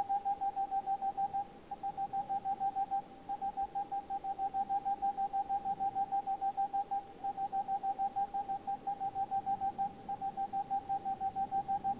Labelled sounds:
Boreal Owl (Aegolius funereus)